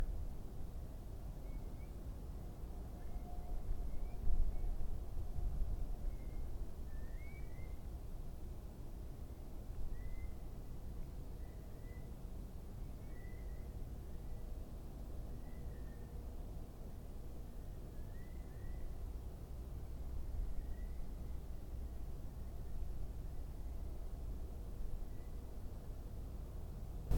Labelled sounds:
Eurasian Curlew (Numenius arquata)
- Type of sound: nocturnal flight call
- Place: Kortrijk, West-Vlaanderen, Vlaanderen, Belgium
- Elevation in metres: 20
- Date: 2020-04-02 22:55
- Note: Migrating flock of Curlew, an uncommon species here